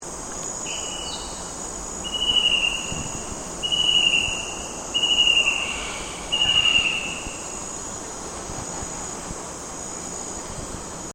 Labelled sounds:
Chestnut-breasted Cuckoo (Cacomantis castaneiventris)
- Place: Mile 38, Freeport, Mimika, Papua, Indonesia
- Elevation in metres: 200
- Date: 2000-08-06 15:00